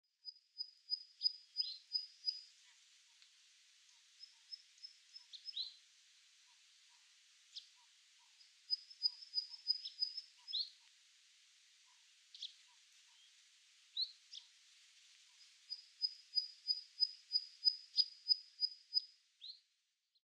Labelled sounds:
Neddicky (Cisticola fulvicapilla)
- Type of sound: song
- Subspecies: silberbauer
- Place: Swellendam Local Municipality (near Swellendam), Overberg District Municipality, Western Cape, South Africa
- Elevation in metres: 60
- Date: 2022-12-04 13:48